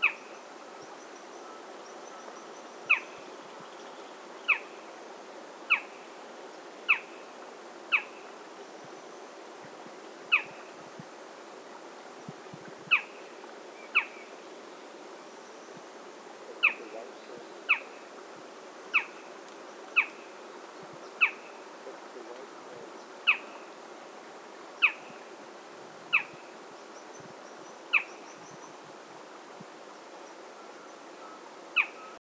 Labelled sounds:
Junin Tapaculo (Scytalopus gettyae)
- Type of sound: song